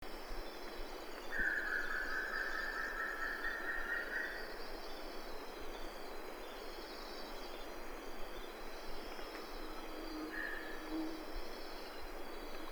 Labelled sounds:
Brown Tinamou (Crypturellus obsoletus)
- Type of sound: song
- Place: Ramal Seringal Cachoeira, Xapuri, Acre, Brazil
- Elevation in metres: 260
- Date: 2013-06-26 07:30